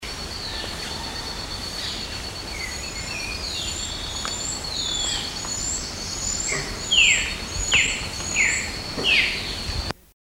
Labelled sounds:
Moustached Puffbird (Malacoptila mystacalis)
- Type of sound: song
- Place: Laguna de Pedro Palo, Tena, Cundinamarca, Colombia
- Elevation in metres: 2150
- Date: 2000-04-15 14:13